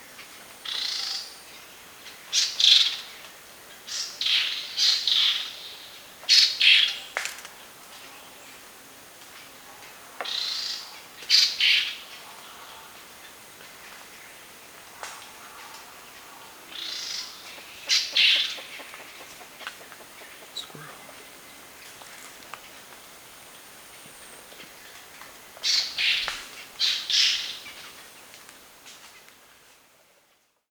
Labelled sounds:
Pin-striped Tit-Babbler (Mixornis gularis)
- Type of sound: call